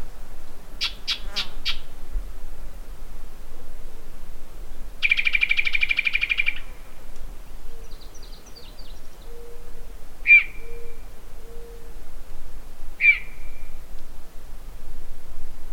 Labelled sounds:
Yellow-breasted Chat (Icteria virens)
- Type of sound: song